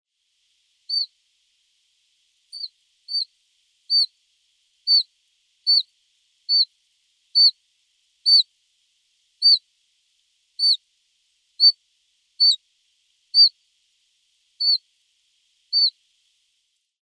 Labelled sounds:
Common Chiffchaff (Phylloscopus collybita)
- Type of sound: call
- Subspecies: tristis
- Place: Łódź, Łódź, województwo łódzkie, Poland
- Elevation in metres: 160
- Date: 2018-02-08 10:00